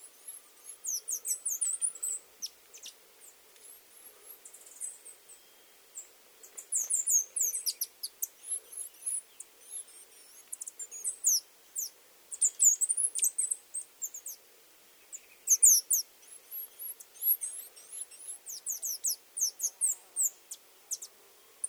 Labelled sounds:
Brassy-breasted Tanager (Tangara desmaresti)